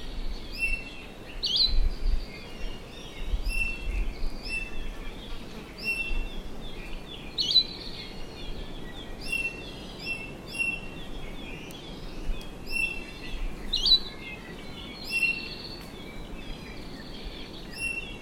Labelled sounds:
Hawaii Akepa (Loxops coccineus)
- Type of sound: call